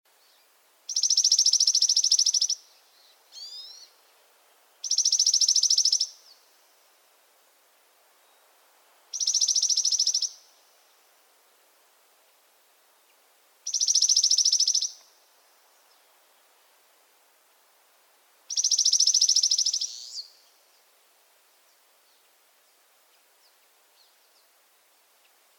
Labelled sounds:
Dark-eyed Junco (Junco hyemalis)
- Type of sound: call, song
- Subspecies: townsendi
- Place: La Corona Arriba, Sierra San Pedro Martir, Baja California, Mexico
- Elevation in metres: 2300
- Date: 2001-06-15 07:30
- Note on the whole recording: 2nd recording of this individual